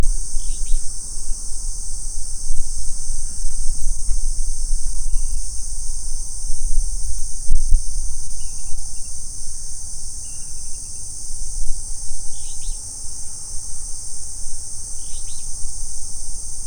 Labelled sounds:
Alder Flycatcher (Empidonax alnorum)
- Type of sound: call, song
- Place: 1 (near Elm Grove), Bossier Parish, Louisiana, United States
- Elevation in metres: 40
- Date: 2013-08-09 07:16
- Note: Fall migs. At least 2 birds present at exact location. Narrow riparian edge of rough-leaf dogwood, box elder, black willow, others surrounded by pastureland